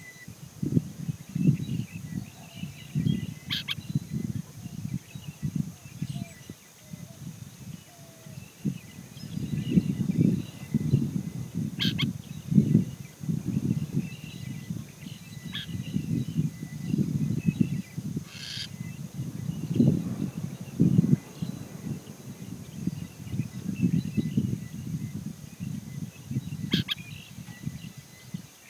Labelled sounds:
Burrowing Owl (Athene cunicularia)
- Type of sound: alarm call